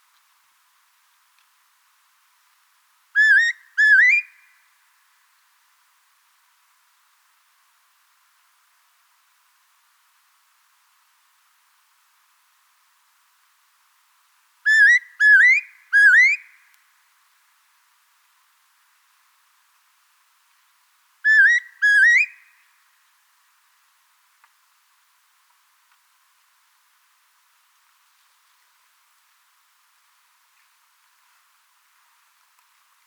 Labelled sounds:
Spotted Laughingthrush (Ianthocincla ocellata)
- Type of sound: song